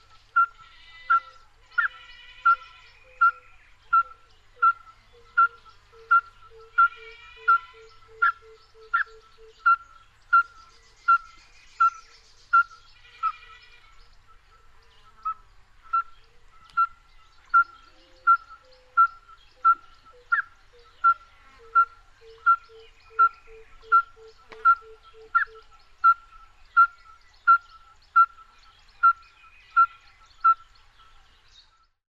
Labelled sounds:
Yellow-fronted Tinkerbird (Pogoniulus chrysoconus)
- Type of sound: song